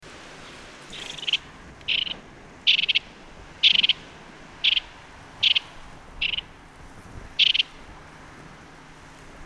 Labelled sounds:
Cobb's Wren (Troglodytes cobbi)
- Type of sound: call
- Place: Carcass Island, Falkland Islands, United Kingdom
- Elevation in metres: 10
- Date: 2015-02-07 16:50
- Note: natural vocalization; calls from a bird moving through a wrack line of driftwood and seaweed